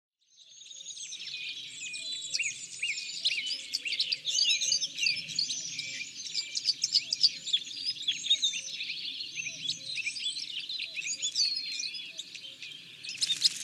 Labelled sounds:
Red Crossbill (Loxia curvirostra)
- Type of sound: call, song
- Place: Le Dévoluy, Hautes-Alpes, Provence-Alpes-Côte d'Azur, France
- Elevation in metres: 1000
- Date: 2011-05-17